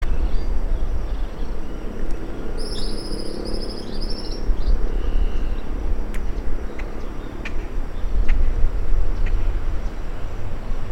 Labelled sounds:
Tropical Kingbird (Tyrannus melancholicus)
- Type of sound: song
- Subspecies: satrapa
- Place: Provincia de Guanacaste, Costa Rica
- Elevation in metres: 10
- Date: 2017-01-18 06:00